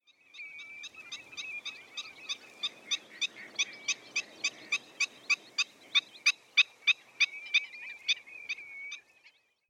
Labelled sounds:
Black-winged Stilt (Himantopus himantopus)
- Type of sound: call
- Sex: female
- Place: Arrondissement des Sables-d'Olonne (near La Barre-de-Monts), Vendée, Pays de la Loire, Lim02, Le Marais Neuf, France
- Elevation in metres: 0
- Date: 2021-04-18 18:35